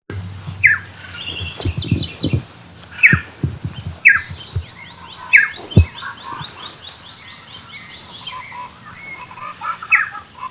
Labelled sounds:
Rosy Thrush-tanager (Rhodinocichla rosea)
- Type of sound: call, song
- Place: Parque Francisco Tamayo (near Caracas), Baruta, Miranda, Venezuela
- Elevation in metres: 1000
- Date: 2023-06-04 09:00